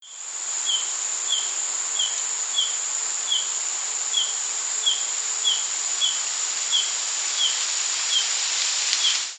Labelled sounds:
Green-backed Flycatcher (Ficedula elisae)
- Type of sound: call
- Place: Dairy Farm Nature Park, Singapore
- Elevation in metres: 50
- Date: 2020-02-23 17:30